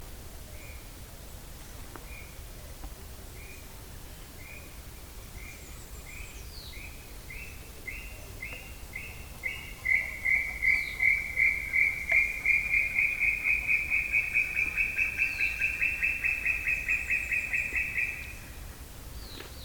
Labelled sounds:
Brown Tinamou (Crypturellus obsoletus)
- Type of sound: call, song
- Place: Siderópolis, Santa Catarina state, Brazil
- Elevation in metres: 180
- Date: 2014-08-09 09:30